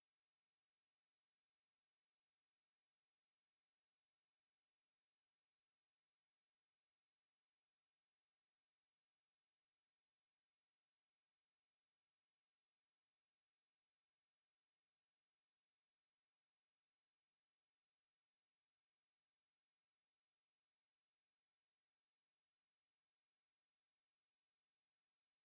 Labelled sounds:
Pectoral Sparrow (Arremon taciturnus)
- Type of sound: song